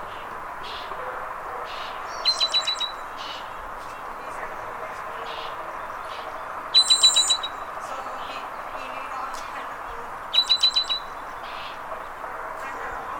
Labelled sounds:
Spotted Towhee (Pipilo maculatus)
- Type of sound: 2 adults in close proximity Recorded on a Marantz PMD661 recorder using a Sennheiser ME66 microphone. playback-used:no